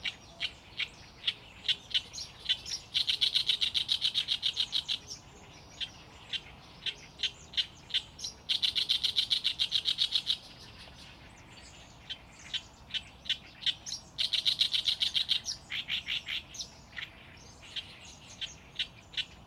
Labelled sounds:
Oriental Reed Warbler (Acrocephalus orientalis)
- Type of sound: song